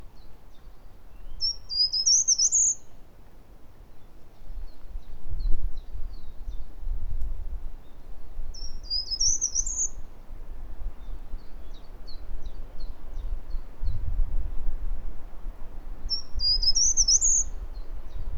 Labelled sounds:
Short-toed Treecreeper (Certhia brachydactyla)
- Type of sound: song
- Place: Berlin, Berlin, Germany
- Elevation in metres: 40
- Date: 2017-03-25 10:00